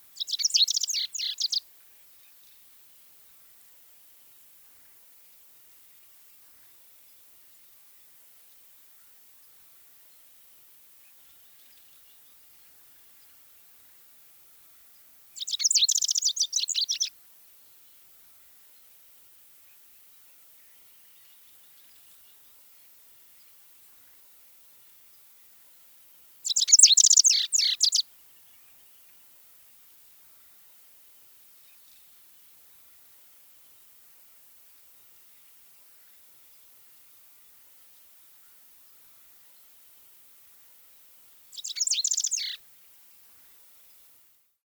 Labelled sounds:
Rufous-crowned Sparrow (Aimophila ruficeps)
- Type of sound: song